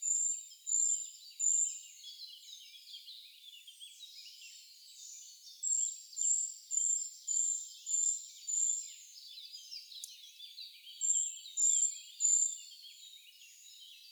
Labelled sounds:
Eurasian Treecreeper (Certhia familiaris)
- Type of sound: call